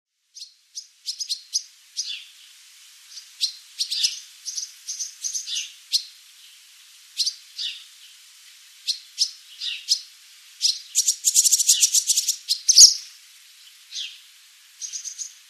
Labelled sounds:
Barn Swallow (Hirundo rustica)
- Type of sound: begging call, call, song
- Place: Laarne, East Flanders, Flemish Region, Belgium
- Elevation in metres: 10
- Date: 2007-07-01 10:00
- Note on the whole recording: Locatie: Kalken dorp, huizen en tuin in woongebied